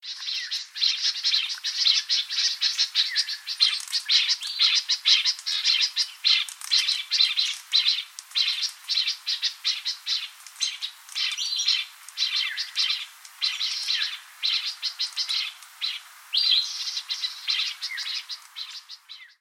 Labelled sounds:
Yellow-breasted Apalis (Apalis flavida)
- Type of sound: call
- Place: Port Alfred, Eastern Cape, South Africa
- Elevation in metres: 0
- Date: 2016-07-07 09:42
- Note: At least three birds interacting, calling and bill-snapping